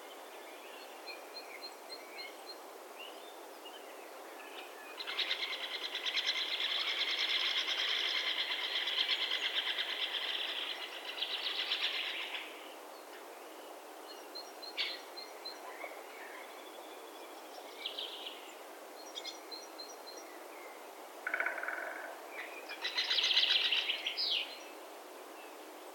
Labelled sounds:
Great Spotted Woodpecker (Dendrocopos major)